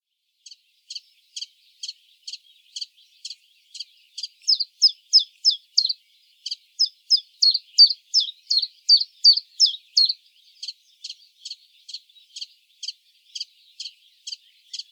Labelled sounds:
Common Chiffchaff (Phylloscopus collybita)
- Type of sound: song
- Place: Angelteich Ruesdorfer Moor, Heide, Schleswig-Holstein, Germany
- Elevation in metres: 1
- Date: 2011-06-11
- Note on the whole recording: in degenerated bog with ponds, shrubs and trees